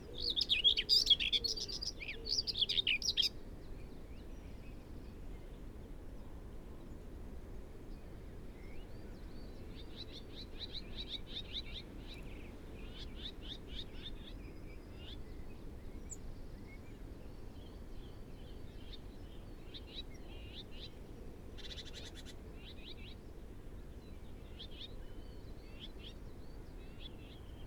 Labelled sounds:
Common Whitethroat (Curruca communis)
- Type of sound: song
- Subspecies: communis
- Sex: male
- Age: adult
- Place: Ryedale District (near Helperthorpe), North Yorkshire, England, United Kingdom
- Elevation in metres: 80
- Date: 2021-06-05 05:21